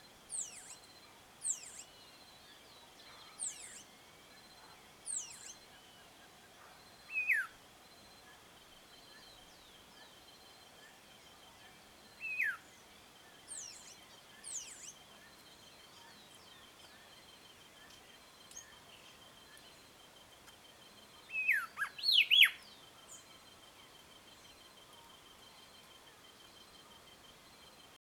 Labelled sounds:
Moustached Wren (Pheugopedius genibarbis)
- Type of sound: song